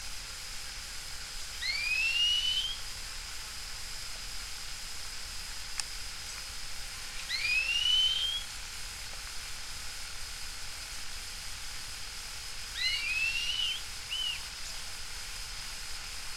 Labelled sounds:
Grey-capped Tyrannulet (Phyllomyias griseocapilla)
- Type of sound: call
- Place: Algulhas Negras road, Rio de Janeiro, Brazil
- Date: 2004-07-31 09:15
- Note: ID certainty 90%. (Archiv. tape 328 side B track 33 seq. A)